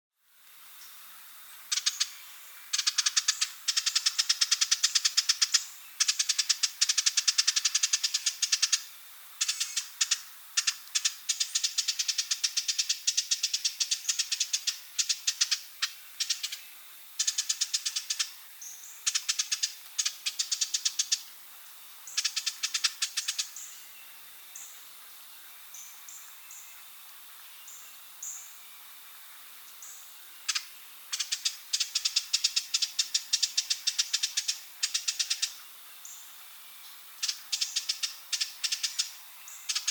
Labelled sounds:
Ruby-crowned Kinglet (Corthylio calendula)
- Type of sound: call
- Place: Tosohatchee Wildlife Management Area, Orange County, Florida, United States
- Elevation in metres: 10
- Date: 2014-03-11 08:00